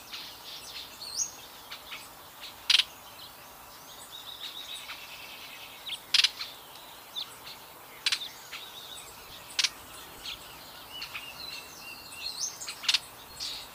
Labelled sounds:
Hooded Oriole (Icterus cucullatus)
- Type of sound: call